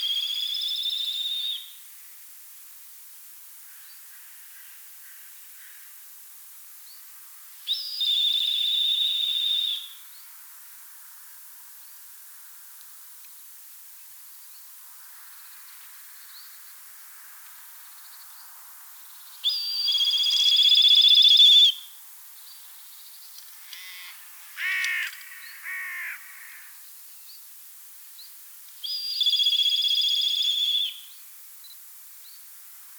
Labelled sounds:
Black Kite (Milvus migrans)